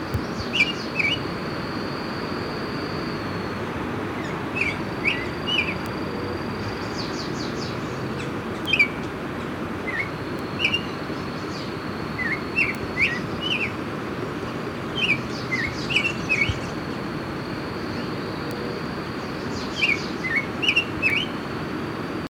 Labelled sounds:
Golden Grosbeak (Pheucticus chrysogaster)
- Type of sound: song